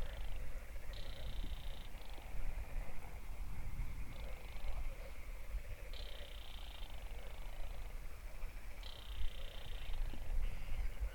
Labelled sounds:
Baillon's Crake (Zapornia pusilla)
- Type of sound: song